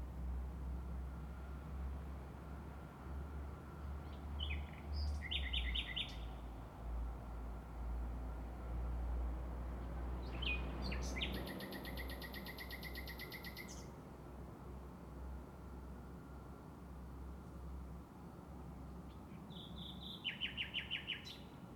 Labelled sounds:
Common Nightingale (Luscinia megarhynchos)
- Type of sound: song